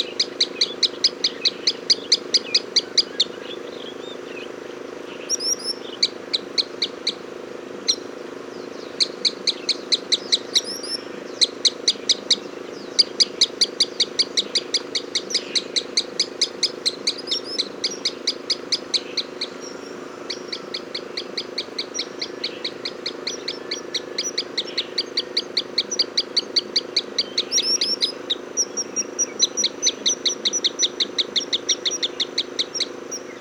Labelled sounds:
Common Sandpiper (Actitis hypoleucos)
- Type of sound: call